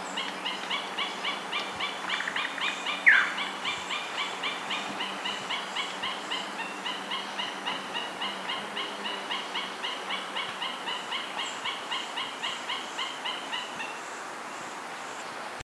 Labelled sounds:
Plain-winged Woodcreeper (Dendrocincla turdina)